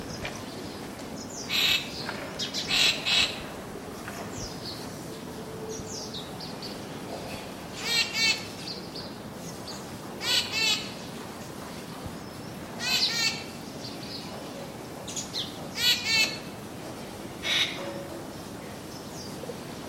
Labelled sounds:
Large Grey Babbler (Argya malcolmi)
- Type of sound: call
- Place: Kothrud, Pune, Maharashtra, India
- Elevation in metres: 600
- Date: 2011-01-21 08:48